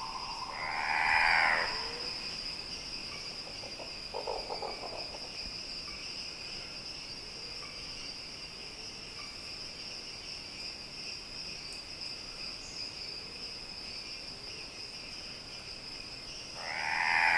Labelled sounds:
Rusty-barred Owl (Strix hylophila)